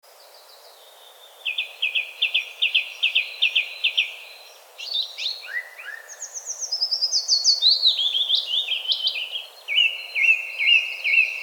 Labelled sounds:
Song Thrush (Turdus philomelos)
- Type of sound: song
- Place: h Germany Augsburg, Siebentischwald, Alte Schiessheide
- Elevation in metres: 492
- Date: 2012-04-23 08:00